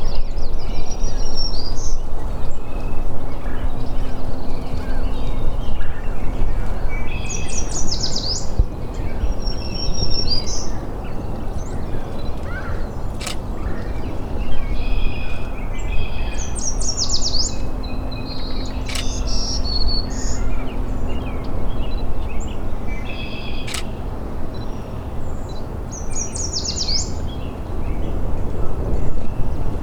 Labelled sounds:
Black-throated Green Warbler (Setophaga virens)